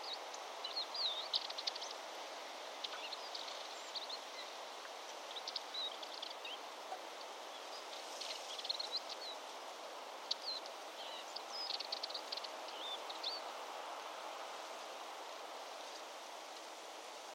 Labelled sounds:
Dartford Warbler (Curruca undata)